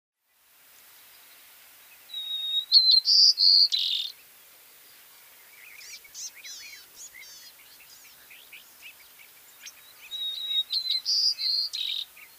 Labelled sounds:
White-crowned Sparrow (Zonotrichia leucophrys)
- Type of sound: song
- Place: Proctor Valley Rd, San Diego County, California, United States
- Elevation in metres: 170
- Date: 2020-04-02 11:44